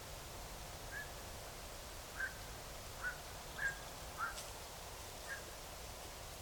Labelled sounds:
Black-crowned Night Heron (Nycticorax nycticorax)
- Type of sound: flight call, nocturnal flight call
- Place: Arrondissement de Poitiers (near Liniers), Vienne, Nouvelle-Aquitaine, France
- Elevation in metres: 130
- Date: 2022-10-03 23:00